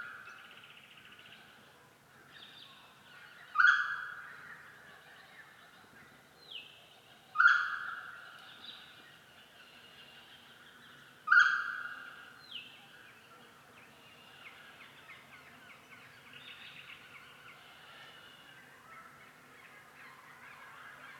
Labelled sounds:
Noisy Friarbird (Philemon corniculatus)
- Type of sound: call